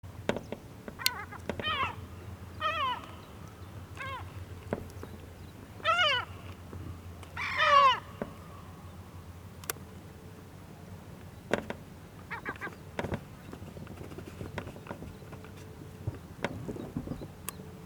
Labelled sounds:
Caspian Gull (Larus cachinnans)
- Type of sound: flight call
- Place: Alatyr, Gorod Alatyr', Chuvashia Republic, Russian Federation
- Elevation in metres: 80
- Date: 2023-07-08 11:00